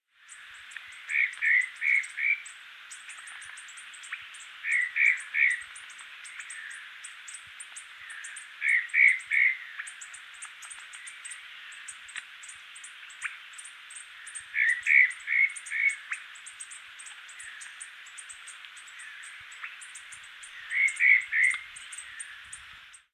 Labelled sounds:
Pale-breasted Thrush (Turdus leucomelas)
- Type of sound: call
- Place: Morro de Calzada, San Martín, Peru
- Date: 2008-01-03 18:00
- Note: ID certainty 80%. (Archiv. tape 525 side A track 154 seq. B)